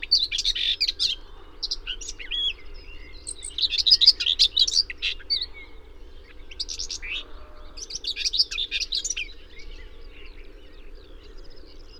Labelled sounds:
Common Whitethroat (Curruca communis)
- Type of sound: call, song
- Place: Ryedale District (near Helperthorpe), North Yorkshire, England, United Kingdom
- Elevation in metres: 80
- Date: 2009-05-23 05:10